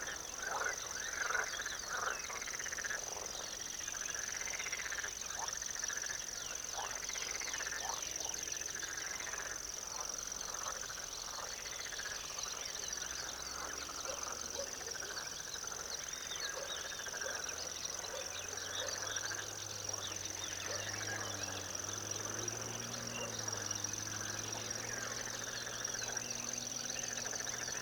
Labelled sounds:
Common Grasshopper Warbler (Locustella naevia)
- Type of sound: song